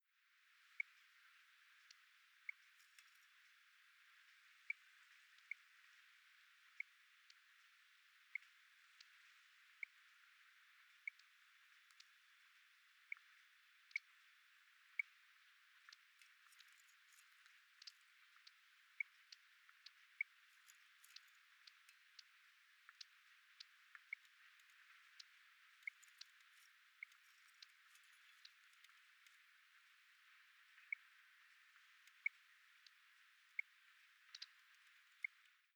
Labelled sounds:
Fire-eyed Diucon (Pyrope pyrope)
- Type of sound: call
- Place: Punta Pelluco - Puerto Montt - Región de los Lagos - Chile, Chile
- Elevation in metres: 20
- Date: 2016-05-30 11:00